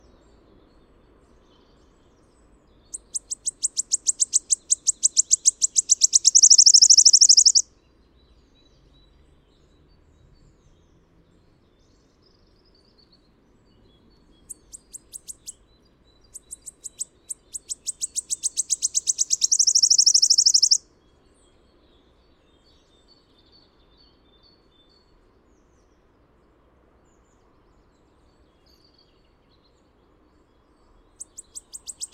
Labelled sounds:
Wood Warbler (Phylloscopus sibilatrix)
- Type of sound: song
- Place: Taberg station, Jönköping, Jönköpings län, Sweden
- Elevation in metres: 220
- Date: 2014-05-09 10:00